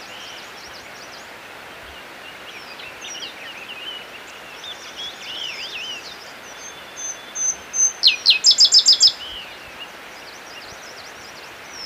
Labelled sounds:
Indian Blue Robin (Larvivora brunnea)
- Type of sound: song